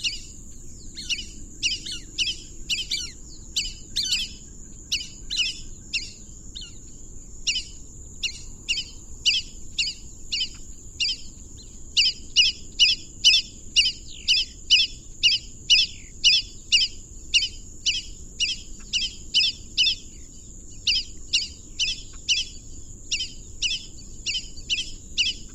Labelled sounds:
Black-bellied Whistling Duck (Dendrocygna autumnalis)
- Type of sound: alarm call